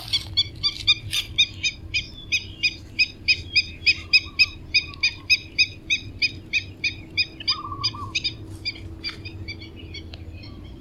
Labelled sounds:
Black-winged Stilt (Himantopus himantopus)
- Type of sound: alarm call
- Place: ทุ่งทะเลหลวง, 'The Holy Heart Land -Talayluang' (near Tambon Ban Kluai), Amphoe Mueang Sukhothai, Chang Wat Sukhothai, Thailand
- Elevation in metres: 50
- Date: 2021-03-07 09:00